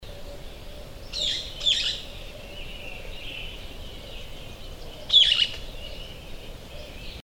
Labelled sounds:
Boat-billed Flycatcher (Megarynchus pitangua)
- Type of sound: call
- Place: Finca San Jorge, Morelia/Caquetá, Colombia
- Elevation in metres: 240
- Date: 2021-12-11 12:00